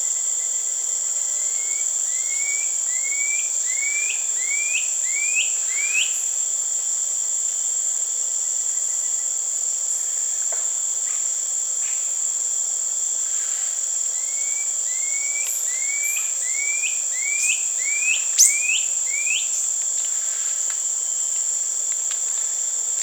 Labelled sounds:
Grey Antwren (Myrmotherula menetriesii)
- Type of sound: song